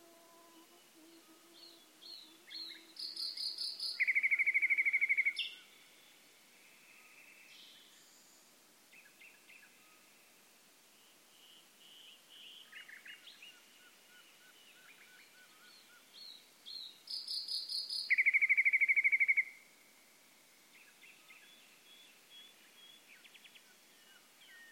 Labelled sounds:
Common Nightingale (Luscinia megarhynchos)
- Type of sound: song